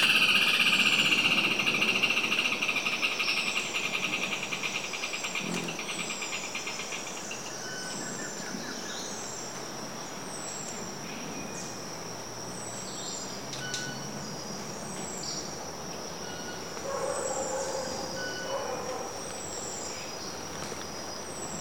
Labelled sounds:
Plain-brown Woodcreeper (Dendrocincla fuliginosa)
- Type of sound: song